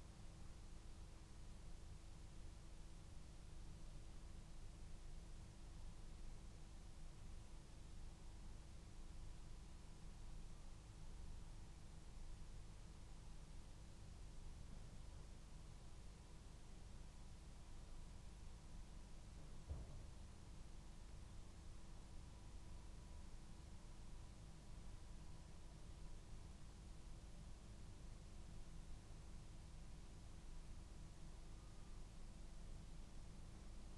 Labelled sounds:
Tawny Owl (Strix aluco)
- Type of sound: call